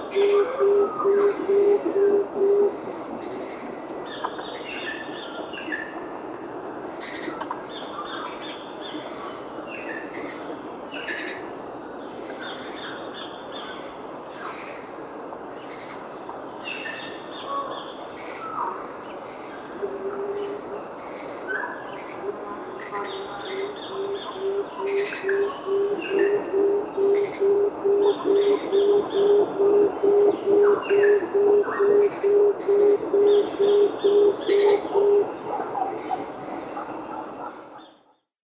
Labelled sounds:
Stephan's Emerald Dove (Chalcophaps stephani)
- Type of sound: song